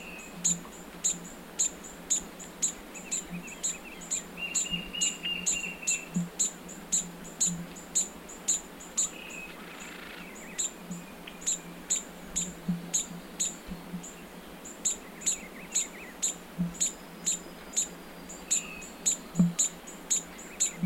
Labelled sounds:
Green-crowned Plovercrest (Stephanoxis lalandi)
- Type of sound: song